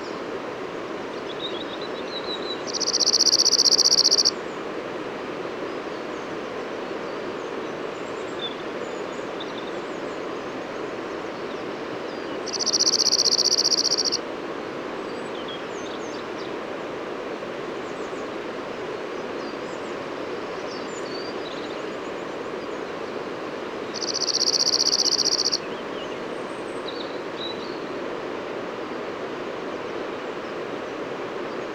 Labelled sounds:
Cirl Bunting (Emberiza cirlus)
- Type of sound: song